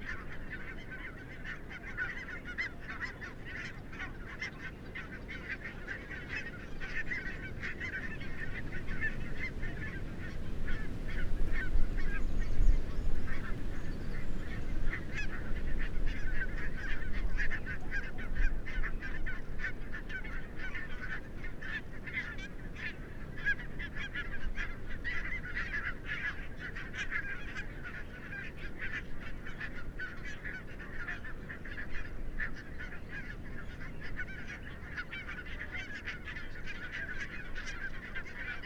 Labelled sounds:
Barnacle Goose (Branta leucopsis)